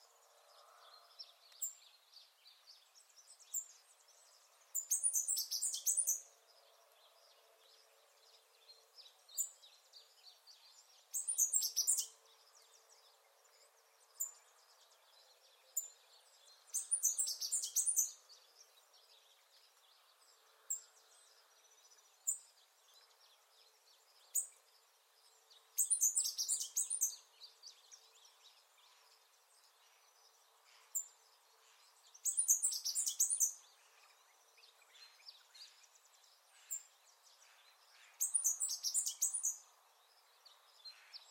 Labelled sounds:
Cinnamon-tailed Sparrow (Peucaea sumichrasti)
- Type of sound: song
- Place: KM244 Tehuantepec-Oaxaca highway, Oaxaca, Mexico
- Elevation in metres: 86
- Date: 2010-06-30 7:07
- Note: third of four different song types from same individual